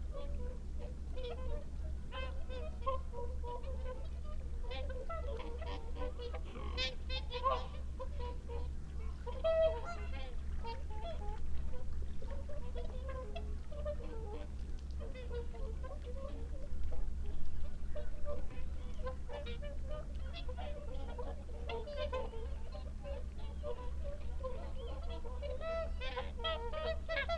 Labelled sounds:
Whooper Swan (Cygnus cygnus)